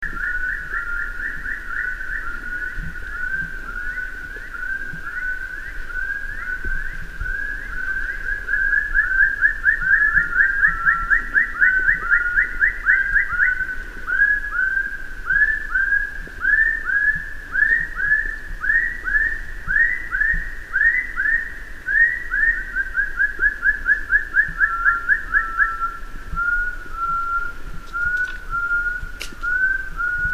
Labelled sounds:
Rufous-throated Partridge (Arborophila rufogularis)
- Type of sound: song
- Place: Khonoma Village, Nagaland, India
- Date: 2005-12-25